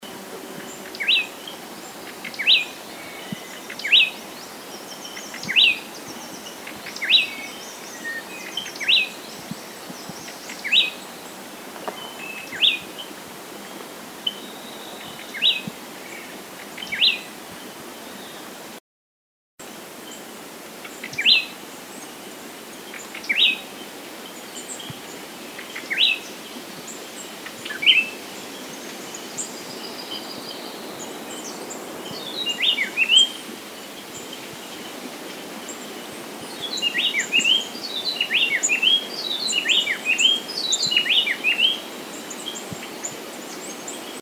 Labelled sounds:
Grey-breasted Wood Wren (Henicorhina leucophrys)
- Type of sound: song
- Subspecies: boliviana
- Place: Sta Cruz: Camino a Locotal, 2.9 km NNE Mirador de Siberia, Bolivia
- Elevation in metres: 2200
- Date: 2023-01-28 07:00